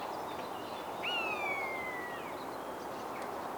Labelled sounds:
Common Buzzard (Buteo buteo)
- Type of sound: call, flight call
- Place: Asse, Vlaams-Brabant, Vlaanderen, Belgium
- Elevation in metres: 60
- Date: 2020-05-30 09:12
- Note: Editing: amplify +10db 2 birds seens circling quite low, near nest site, calling at each other